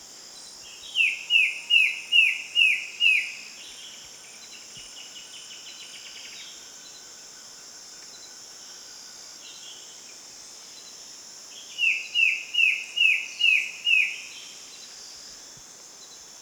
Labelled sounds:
Black-headed Antbird (Percnostola rufifrons)
- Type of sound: song